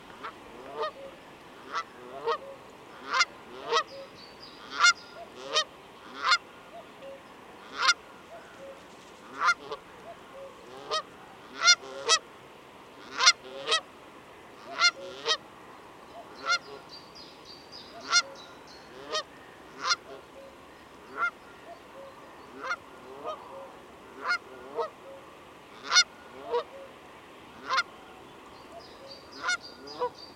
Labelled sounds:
Canada Goose (Branta canadensis)
- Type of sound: call
- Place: Sougéal, Ille-et-Vilaine, Bretagne, France
- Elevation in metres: 0
- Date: 2022-05-03 18:00